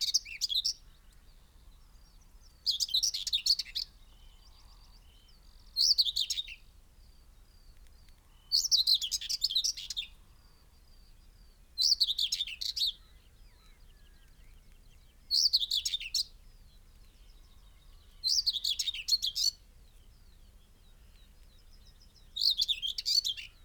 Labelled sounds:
Common Whitethroat (Curruca communis)
- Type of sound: song